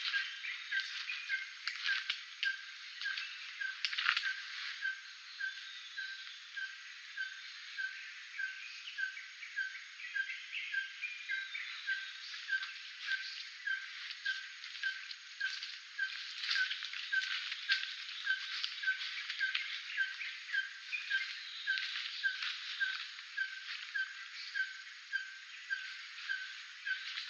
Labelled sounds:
Chestnut Wattle-eye (Platysteira castanea)
- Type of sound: song